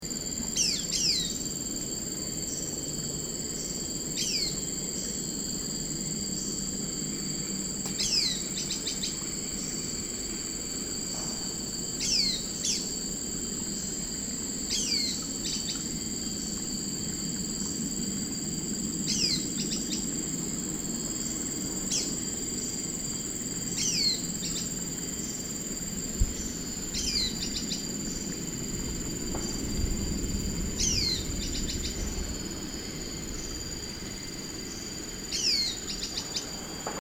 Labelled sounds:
Grey-and-buff Woodpecker (Hemicircus concretus)
- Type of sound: call
- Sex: male
- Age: juvenile
- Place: Mersing (near Endau), Johor, Malaysia
- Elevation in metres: 50
- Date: 2017-11-05 11:12
- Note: An adult male was accompanied by a juvenile male